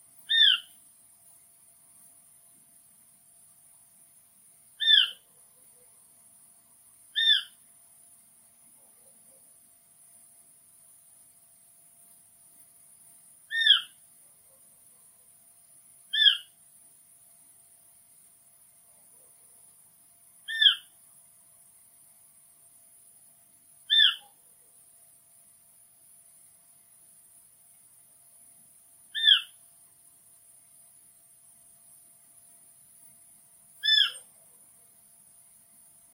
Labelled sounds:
Eurasian Scops Owl (Otus scops)